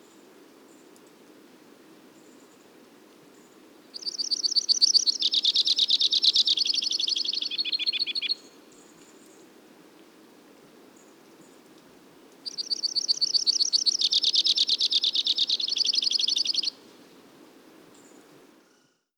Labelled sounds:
Two-barred Crossbill (Loxia leucoptera)
- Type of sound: song